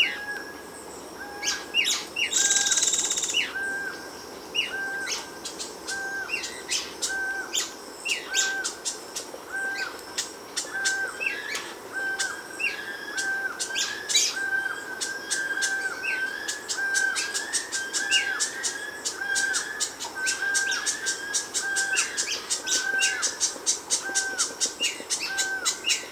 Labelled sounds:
Ferruginous Antbird (Drymophila ferruginea)
- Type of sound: call